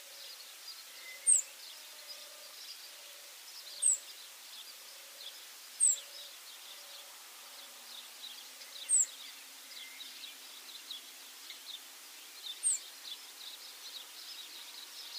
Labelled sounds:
Rock Bunting (Emberiza cia)
- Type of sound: alarm call